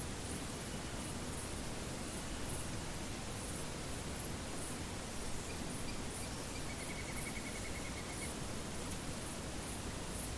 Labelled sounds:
Little Grebe (Tachybaptus ruficollis)
- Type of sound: nocturnal flight call
- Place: Fléron, Liège, Wallonie, Belgium
- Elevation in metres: 200
- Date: 2021-08-11 04:00